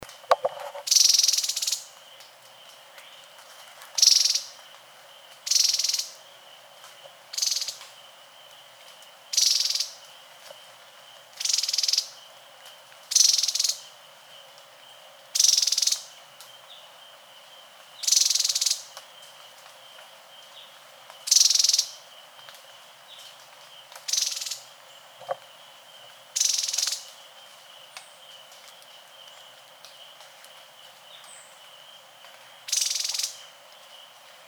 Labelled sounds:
Scalloped Antbird (Myrmoderus ruficauda)
- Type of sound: call
- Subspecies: soror
- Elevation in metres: 130
- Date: 2020-10-17 09:30